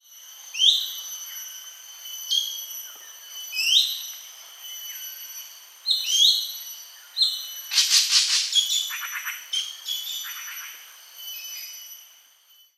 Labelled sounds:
Crow-billed Drongo (Dicrurus annectens)
- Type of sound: call, flight call
- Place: Ketam Mangroves, Pulau Ubin, Singapore
- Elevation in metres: 10
- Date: 2021-02-06 10:30